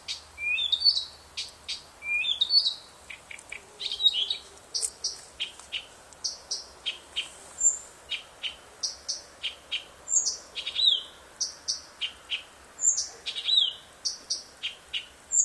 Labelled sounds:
Blyth's Reed Warbler (Acrocephalus dumetorum)
- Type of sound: song